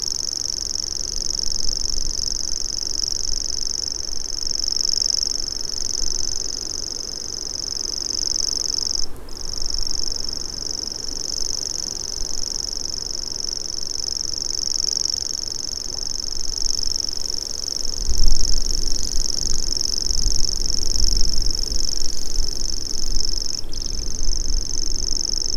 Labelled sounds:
Common Grasshopper Warbler (Locustella naevia)
- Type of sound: song
- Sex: male
- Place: Dervaig, Argyll and Bute, Scotland, United Kingdom
- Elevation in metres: 0
- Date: 2011-05-03 04:09
- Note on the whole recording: Grasshopper warbler song ... not filtered ... parabolic ... some windblast and background noises